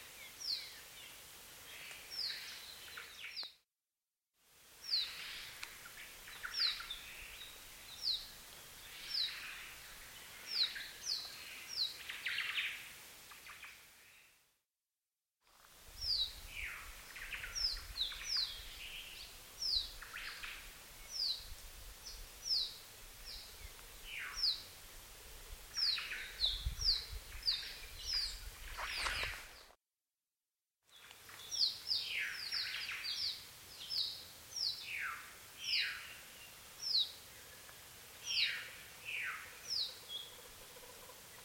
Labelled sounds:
Hawaii Akepa (Loxops coccineus)